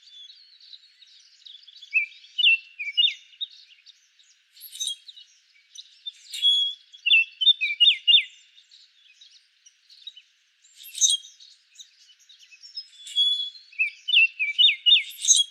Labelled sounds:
Baltimore Oriole (Icterus galbula)